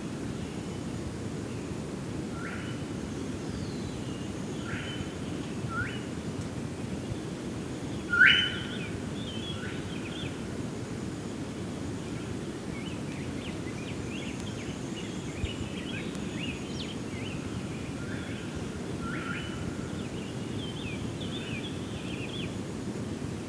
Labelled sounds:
Pale-browed Tinamou (Crypturellus transfasciatus)
- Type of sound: song